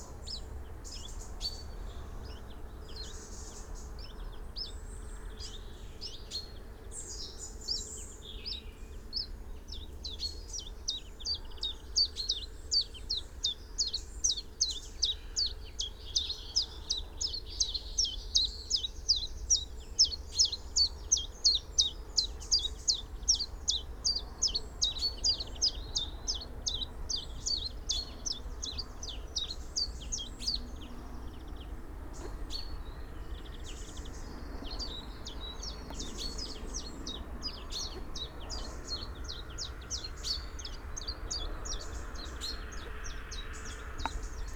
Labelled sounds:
Common Chiffchaff (Phylloscopus collybita)